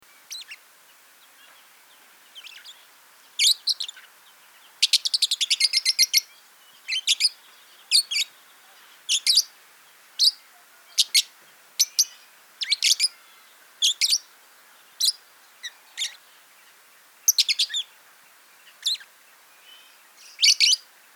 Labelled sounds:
Fischer's Lovebird (Agapornis fischeri)
- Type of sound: call
- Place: Ndutu Safari Lodge, Ngorongoro, Arusha Region, Tanzania
- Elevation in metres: 1600
- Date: 2017-11-03 08:12